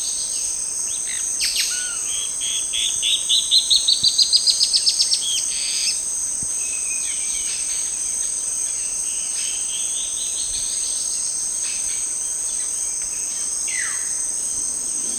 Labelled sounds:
Dusky-throated Antshrike (Thamnomanes ardesiacus)